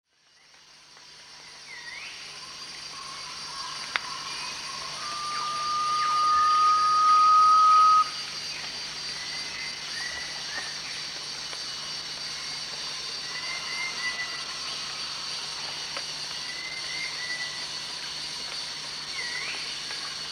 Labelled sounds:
Black-crowned Pitta (Erythropitta ussheri)
- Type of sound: song
- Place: Danum Valley, Sabah, Borneo, Malaysia
- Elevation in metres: 240